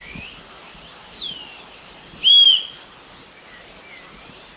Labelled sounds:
Nutting's Flycatcher (Myiarchus nuttingi)
- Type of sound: call
- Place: Hato Nuevo, Chinandega, Nicaragua
- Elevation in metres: 20
- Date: 2015-05-29 17:30